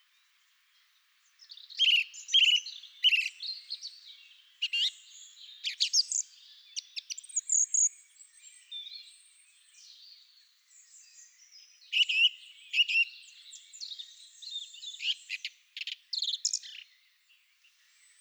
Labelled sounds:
Song Thrush (Turdus philomelos)
- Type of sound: dawn song